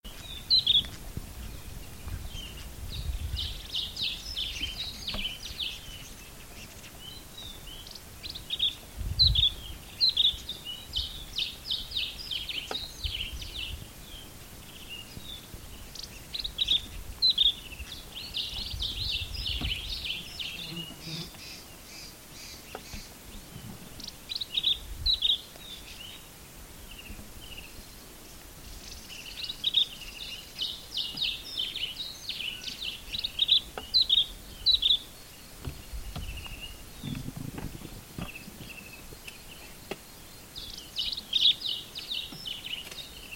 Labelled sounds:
Long-billed Crombec (Sylvietta rufescens)
- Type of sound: song
- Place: Adelaide, Amatole, Eastern Cape, South Africa
- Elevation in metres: 500
- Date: 2016-04-03 09:30
- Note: Birds seen calling from low bushes in the early morning